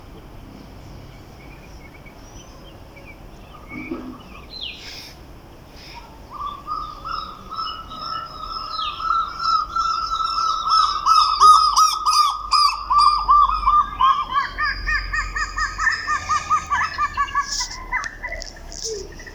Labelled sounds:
Western Plantain-eater (Crinifer piscator)
- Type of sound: call, song
- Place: Gwarinpa Estate, Abuja, Federal Capital Territory, Nigeria
- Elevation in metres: 460
- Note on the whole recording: Three birds in flight